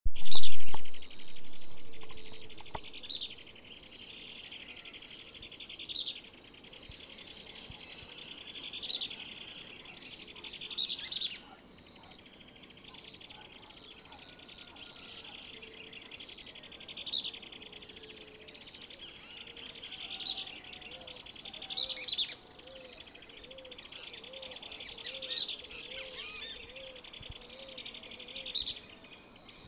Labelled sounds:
Mouse-colored Tyrannulet (Phaeomyias murina)
- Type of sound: alarm call
- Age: adult
- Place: Foz do Iguaçu, Foz do Iguaçu, Paraná, Brazil
- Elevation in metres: 180
- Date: 2020-10-15 07:16